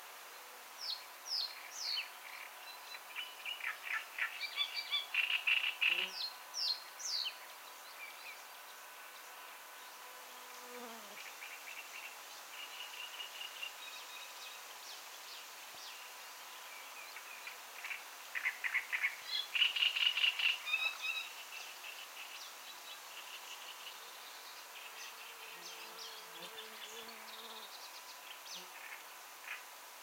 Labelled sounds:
Common Reed Bunting (Emberiza schoeniclus)
- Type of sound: song
- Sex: male
- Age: adult
- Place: Dubrava, Brescki rajon, Brest Region, Belarus
- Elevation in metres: 160
- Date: 2023-05-31 07:32
- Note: Another recording of Common Reed Bunting (?)